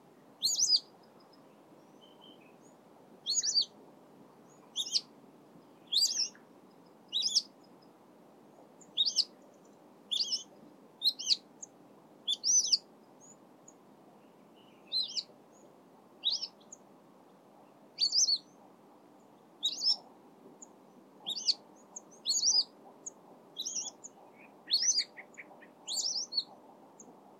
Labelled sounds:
Kalahari Scrub Robin (Cercotrichas paena)
- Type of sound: song
- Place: Klerksdorp (near Orkney), Southern DC, North West, South Africa
- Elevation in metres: 1300
- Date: 2018-06-02 09:30
- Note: Noise reduced. Bird was on top of Acacia thorn tree. Just perched and made this soft call I have not heard before